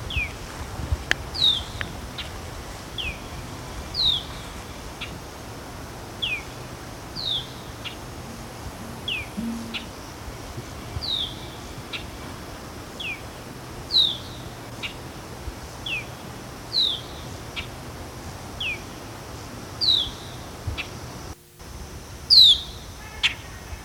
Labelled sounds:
Greyish Baywing (Agelaioides badius)
- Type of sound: song